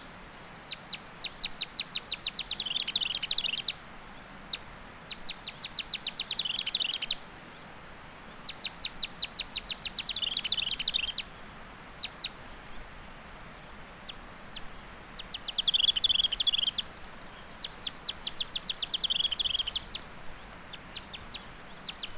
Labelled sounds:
Buff-winged Cinclodes (Cinclodes fuscus)
- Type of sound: song